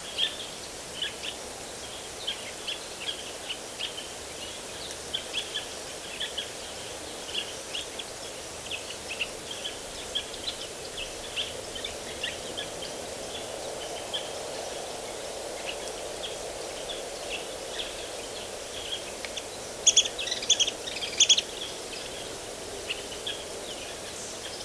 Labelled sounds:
Pygmy Nuthatch (Sitta pygmaea)
- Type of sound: call